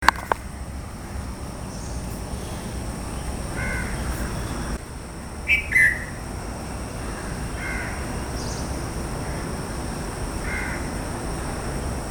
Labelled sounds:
Red-vented Bulbul (Pycnonotus cafer)
- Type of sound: call
- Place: Bardez (near Calangute), North Goa, Goa, India
- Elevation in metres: 10
- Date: 2014-11-16 08:00